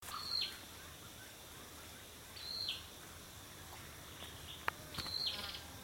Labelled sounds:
Dark-necked Tailorbird (Orthotomus atrogularis)
- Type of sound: call
- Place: Srirampur, Karimganj, Assam, India
- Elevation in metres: 90
- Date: 2015-03-15 07:00
- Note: From undergrowth